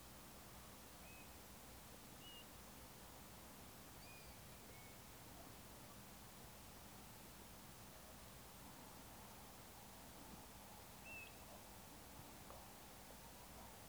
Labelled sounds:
European Golden Plover (Pluvialis apricaria)
- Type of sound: call